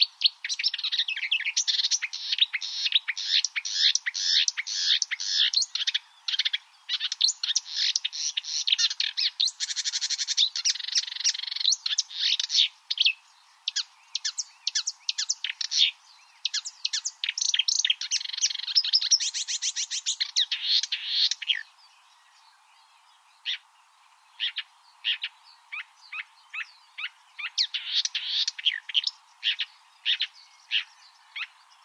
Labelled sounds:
Marsh Warbler (Acrocephalus palustris)
- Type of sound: song